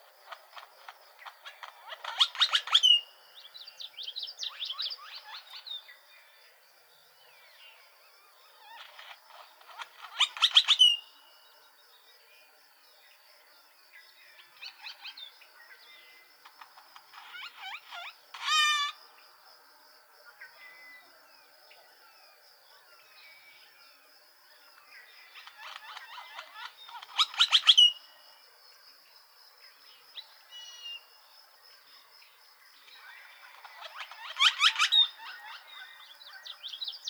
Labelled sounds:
Great-tailed Grackle (Quiscalus mexicanus)
- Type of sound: song